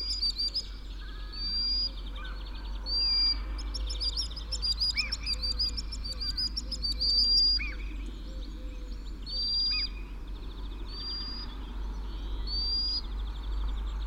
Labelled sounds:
Common Sandpiper (Actitis hypoleucos)